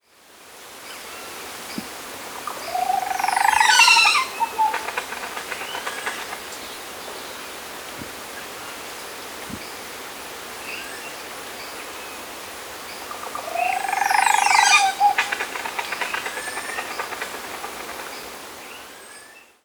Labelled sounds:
Crested Oropendola (Psarocolius decumanus)
- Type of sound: song
- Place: Route de Guatemala (Kourou), French Guiana
- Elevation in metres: 10
- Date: 2020-01-22 13:00